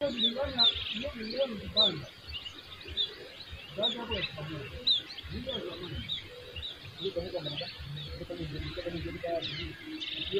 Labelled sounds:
Red-backed Mannikin (Spermestes nigriceps)
- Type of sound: call
- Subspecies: nigriceps
- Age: adult
- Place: Mandegee farm, oloitoktok, Kenya
- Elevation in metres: 1500
- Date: 2020-12-20 8:07
- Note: in cultivations